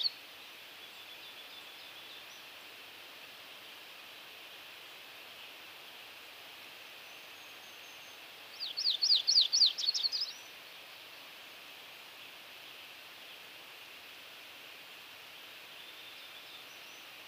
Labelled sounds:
Audubon's Warbler (Setophaga auduboni)
- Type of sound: song